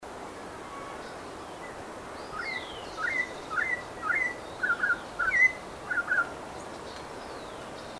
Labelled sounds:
Venezuelan Troupial (Icterus icterus)
- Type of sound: song
- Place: Humedal de Cordoba, Bogota, Cundinamarca, Colombia
- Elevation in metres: 2600
- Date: 2007-08-10 10:15